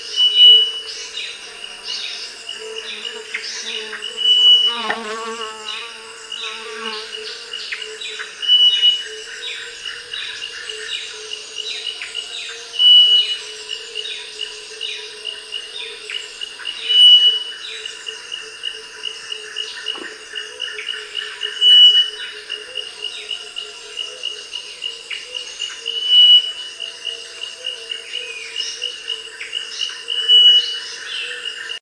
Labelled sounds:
Blackcap Illadopsis (Illadopsis cleaveri)
- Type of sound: song